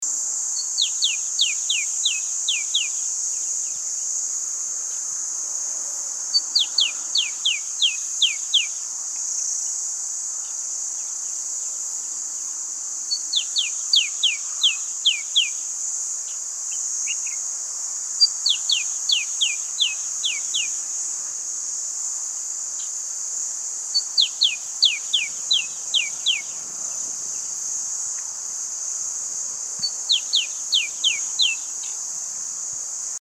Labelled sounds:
Splendid Sunbird (Cinnyris coccinigastrus)
- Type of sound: song
- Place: Shai Hills Reserve, Ghana
- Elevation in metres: 80
- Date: 2016-04-19